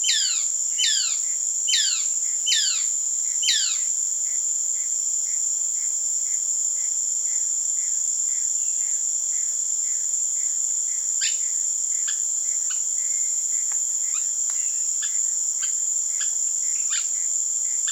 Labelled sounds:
Ochre-bellied Flycatcher (Mionectes oleagineus)
- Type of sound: song